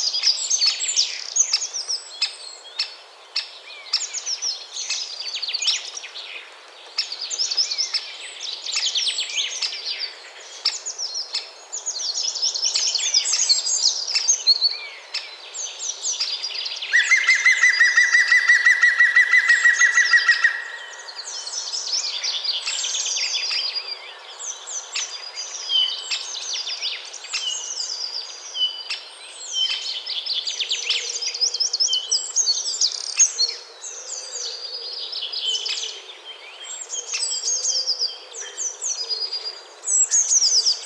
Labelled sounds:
European Green Woodpecker (Picus viridis)
- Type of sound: song